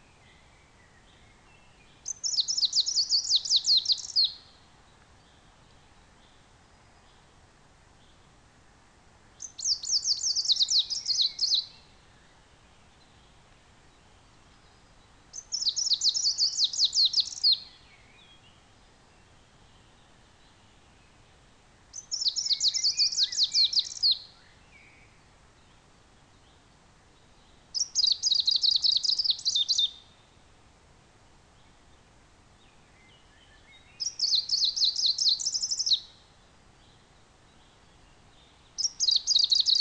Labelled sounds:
Greenish Warbler (Phylloscopus trochiloides)
- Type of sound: song